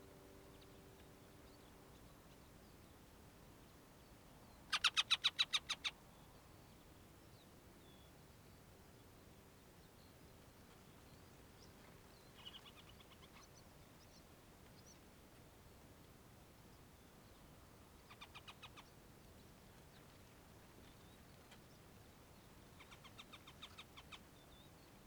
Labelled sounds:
Montagu's Harrier (Circus pygargus)